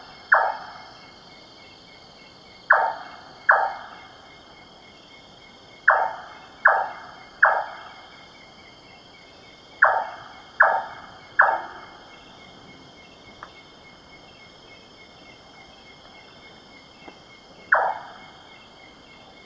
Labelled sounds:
Large-tailed Nightjar (Caprimulgus macrurus)
- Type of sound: song